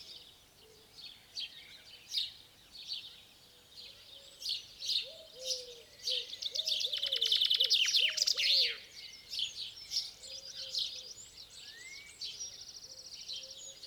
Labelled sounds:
Common Chaffinch (Fringilla coelebs)
- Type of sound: song